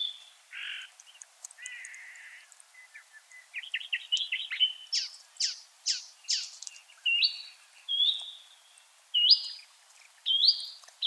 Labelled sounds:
Marsh Warbler (Acrocephalus palustris)
- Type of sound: song